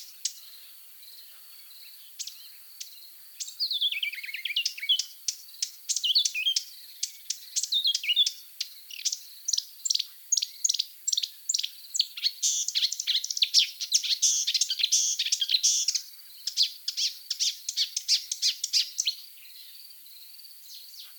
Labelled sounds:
Marsh Warbler (Acrocephalus palustris)
- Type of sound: song